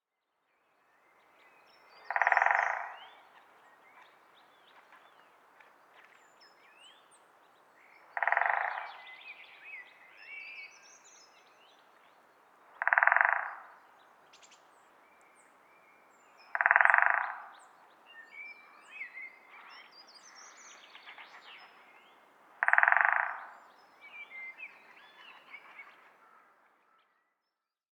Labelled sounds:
Great Spotted Woodpecker (Dendrocopos major)
- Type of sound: drumming
- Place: Sierra de Cazorla Comarca (near Cazorla), Jaén, Andalucía, Spain
- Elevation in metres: 1400
- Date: 2018-04-18 10:00